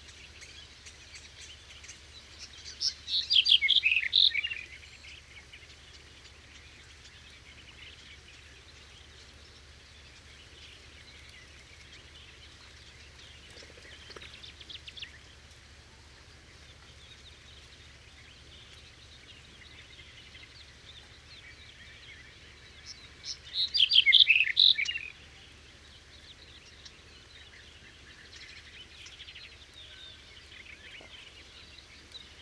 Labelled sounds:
Black-headed Bunting (Emberiza melanocephala)
- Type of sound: song